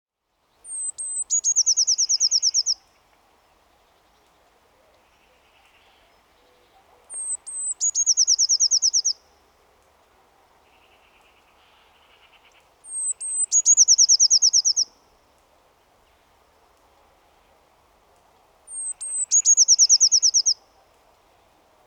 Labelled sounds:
Eurasian Blue Tit (Cyanistes caeruleus)
- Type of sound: song
- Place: Cordes-sur-Ciel, Tarn, Occitanie, France
- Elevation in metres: 200
- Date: 2023-02-04 17:40
- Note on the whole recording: High-pass filtered. sd702 + pro mini parabolic + vxlr pro + pip